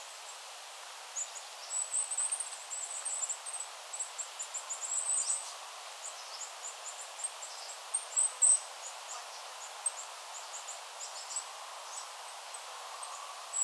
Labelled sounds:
Goldcrest (Regulus regulus)